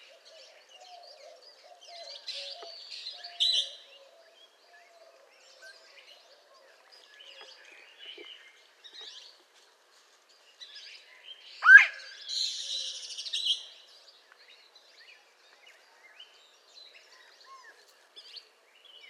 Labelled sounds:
Thick-billed Kingbird (Tyrannus crassirostris)
- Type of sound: call